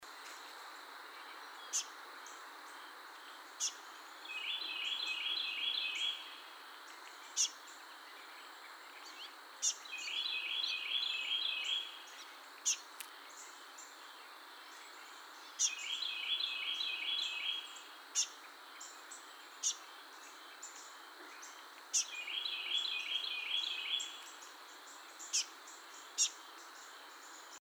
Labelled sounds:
Magnolia Warbler (Setophaga magnolia)
- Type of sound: call
- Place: Palmyra, NJ, United States
- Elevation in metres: 5
- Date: 2010-09-21